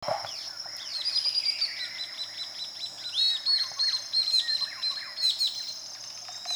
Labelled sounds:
Pied Puffbird (Notharchus tectus)
- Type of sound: song
- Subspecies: tectus
- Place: Açailândia, Açailândia, Maranhão, Brazil
- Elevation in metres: 240
- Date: 2019-01-25 06:30